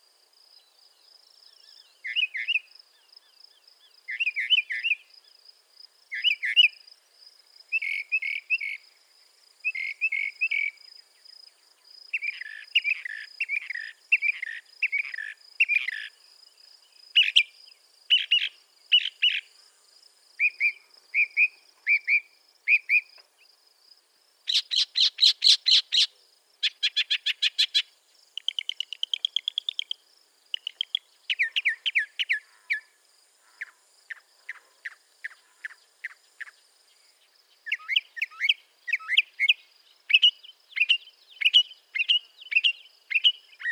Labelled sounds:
Northern Mockingbird (Mimus polyglottos)
- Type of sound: song